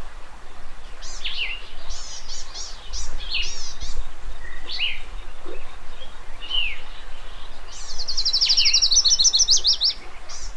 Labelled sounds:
Lucy's Warbler (Leiothlypis luciae)
- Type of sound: song